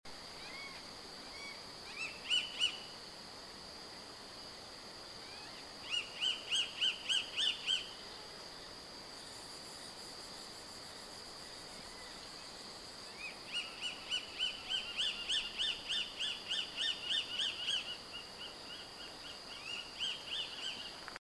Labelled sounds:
Roadside Hawk (Rupornis magnirostris)
- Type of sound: flight call, song
- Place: Cerro Travesías - Florencia, Caquetá, Colombia
- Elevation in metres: 1000
- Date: 2021-03-05 15:30